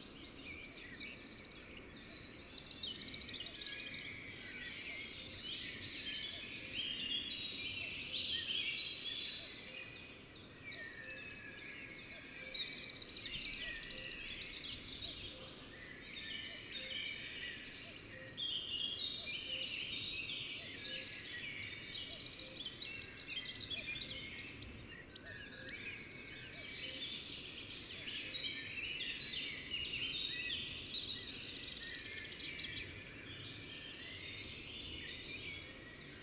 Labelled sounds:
Goldcrest (Regulus regulus)
- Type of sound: call